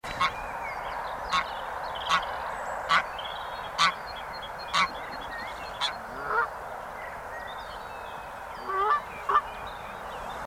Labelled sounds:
Greylag Goose (Anser anser)
- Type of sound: alarm call
- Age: adult
- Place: Oberbergischer Kreis, Engelskirchen-Buschhausen und Umgebung, Germany
- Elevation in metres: 220
- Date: 2021-04-03 20:01
- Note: Calling of Anser anser replaced at the end by Branta canadensis. Several Anser anser, Branta canadensis and Alopochen aegyptiacus resting on pastures near the breeding sites at the artificial lake in the valley of the river "Agger"